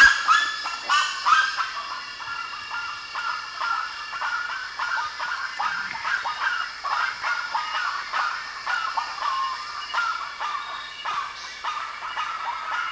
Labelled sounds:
Cauca Guan (Penelope perspicax)
- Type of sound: alarm call